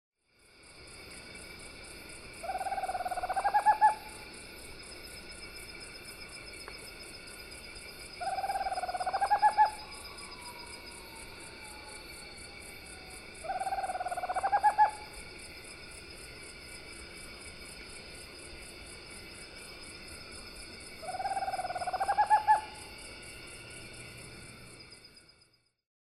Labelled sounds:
Tropical Screech Owl (Megascops choliba)
- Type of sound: song
- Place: São José dos Campos, São Paulo, Brazil
- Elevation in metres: 600
- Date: 2012-09-22 19:00
- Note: UNIVAP-Universidade do Vale do Paraíba